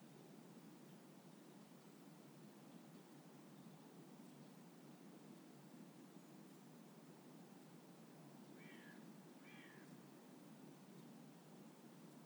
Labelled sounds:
Carrion Crow (Corvus corone)
- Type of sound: call